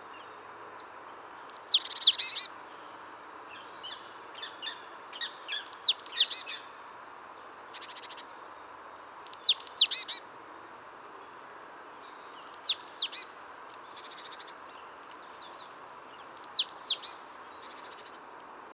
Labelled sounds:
Great Tit (Parus major)
- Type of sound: call